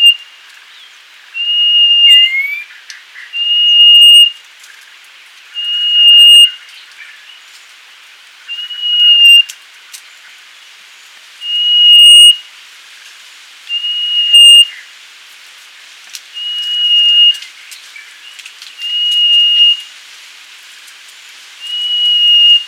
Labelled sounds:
Winifred's Warbler (Scepomycter winifredae)
- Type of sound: call